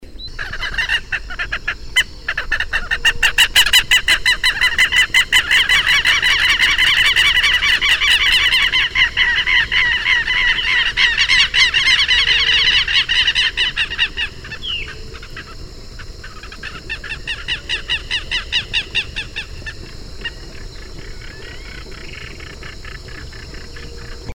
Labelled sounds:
Southern Lapwing (Vanellus chilensis)
- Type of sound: flight call
- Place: Jundiaí, SP. Serra do Japi, Brazil
- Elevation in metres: 950
- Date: 2006-08-20 08:55
- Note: Pasture - 6 birds in flight